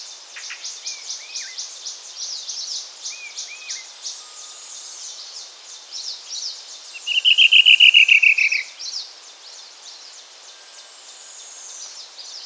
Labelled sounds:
Red-flanked Bluetail (Tarsiger cyanurus)
- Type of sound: song